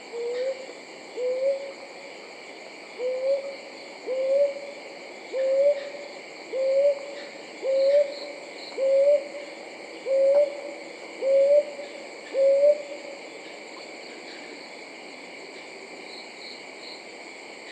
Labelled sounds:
Brown Hawk-Owl (Ninox scutulata)
- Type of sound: song